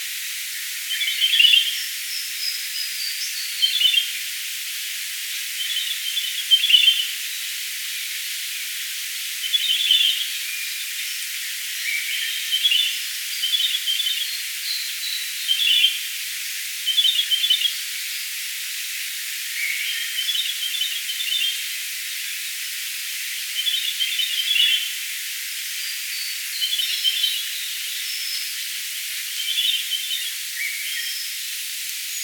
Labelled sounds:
Dapple-throat (Arcanator orostruthus)
- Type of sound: song